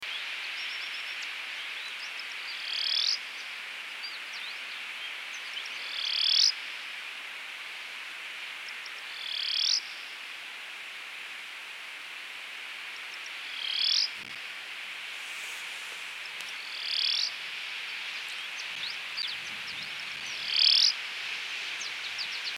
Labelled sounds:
Wailing Cisticola (Cisticola lais)
- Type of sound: call
- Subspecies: lais
- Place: Sani Pass road mid section, Maloti-Drakensberg Park (near Mkhomazi Wilderness area), East Griqualand, KwaZulu-Natal, South Africa
- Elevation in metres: 2200
- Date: 2019-11-11 12:05